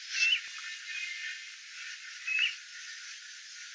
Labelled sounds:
Common Ringed Plover (Charadrius hiaticula)
- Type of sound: flight call
- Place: De Ronde Venen (near Waverveen), De Ronde Venen, Utrecht, Netherlands
- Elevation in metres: -10
- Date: 2017-09-26 12:33